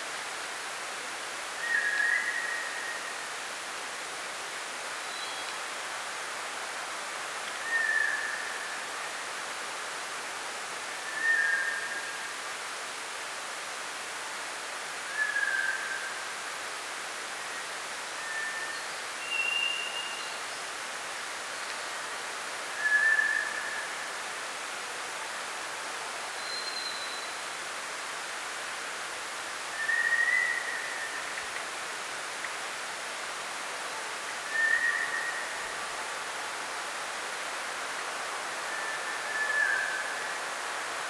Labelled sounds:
White's Thrush (Zoothera aurea)
- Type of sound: song